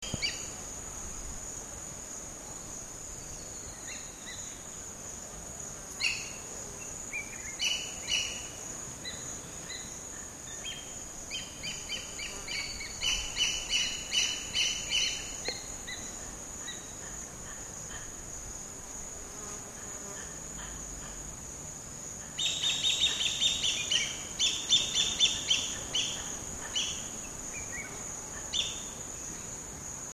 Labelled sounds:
Crowned Hornbill (Lophoceros alboterminatus)
- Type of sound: call, song
- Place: Xanadu Farm, Lusaka, Zambia
- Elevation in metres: 1383
- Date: 2012-01-03